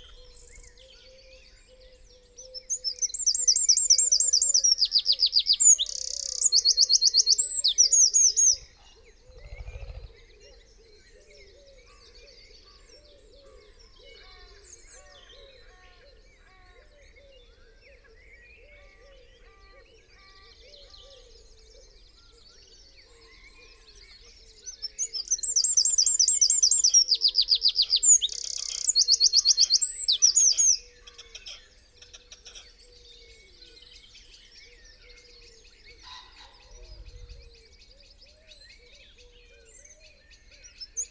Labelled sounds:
Eurasian Wren (Troglodytes troglodytes)
- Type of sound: song